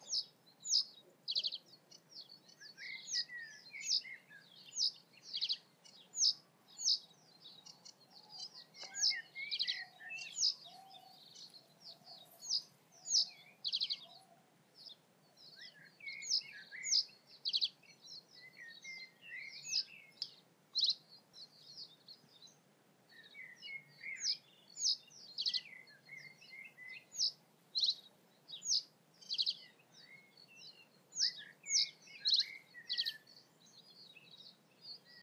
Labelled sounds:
Common Reed Bunting (Emberiza schoeniclus)
- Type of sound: song
- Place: Oder-Spree (near Storkow), Brandenburg, Germany
- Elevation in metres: 40
- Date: 2022-04-13 05:23